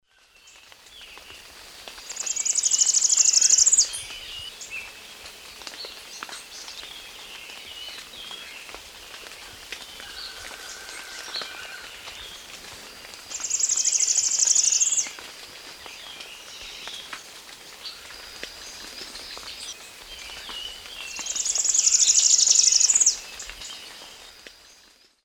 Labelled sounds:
Tropical Parula (Setophaga pitiayumi)
- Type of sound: song
- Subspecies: pacifica
- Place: Loja: Macará-Zapotillo road, Ecuador
- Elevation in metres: 700